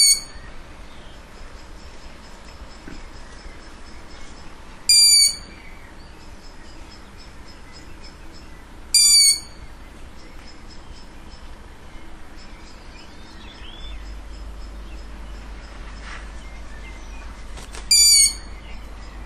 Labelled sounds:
Long-eared Owl (Asio otus)
- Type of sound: begging call